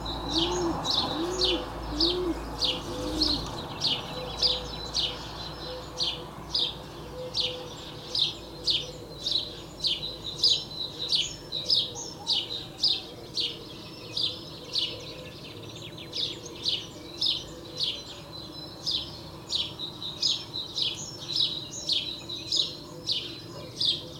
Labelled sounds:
House Sparrow (Passer domesticus)
- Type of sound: call
- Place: Coudray, Mayenne, Pays de la Loire, France
- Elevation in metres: 70
- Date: 2021-06-03 06:30